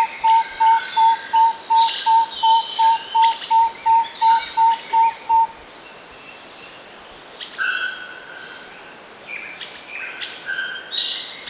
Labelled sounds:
Spotted Bamboowren (Psilorhamphus guttatus)
- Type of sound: song